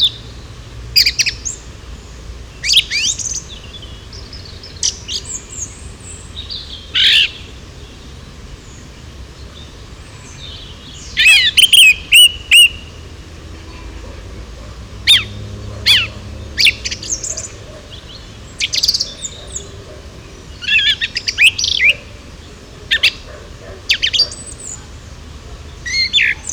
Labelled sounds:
Song Thrush (Turdus philomelos)
- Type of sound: song